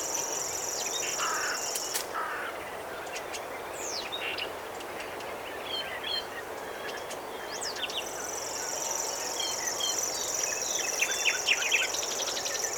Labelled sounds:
Common Grasshopper Warbler (Locustella naevia)
- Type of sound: song